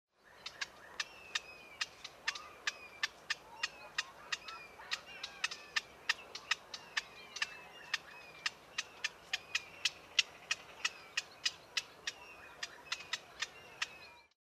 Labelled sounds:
Eastern Olivaceous Warbler (Iduna pallida)
- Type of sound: call
- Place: Awash National Park, Ethiopia
- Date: 2015-12-05 7:00